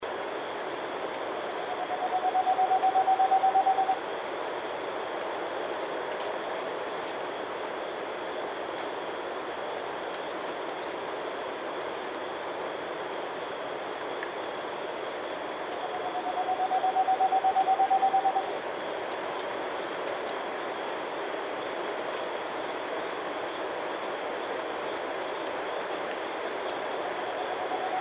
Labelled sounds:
Moustached Antpitta (Grallaria alleni)
- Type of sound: song
- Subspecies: alleni
- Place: SFF Otun-Quimbaya, Pereira, Risaralda, C Andes, Colombia
- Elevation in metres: 1875
- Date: 2012-04-25 16:37
- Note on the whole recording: Sendero del Río. Montane forest. Natural and after playback